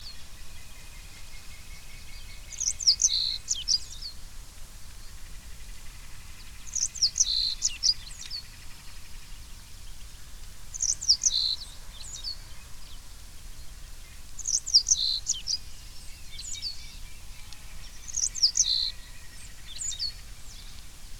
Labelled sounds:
Hellmayr's Pipit (Anthus hellmayri)
- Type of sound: ID certainty 90%. (Archiv. tape 380 side A track 9 seq. A)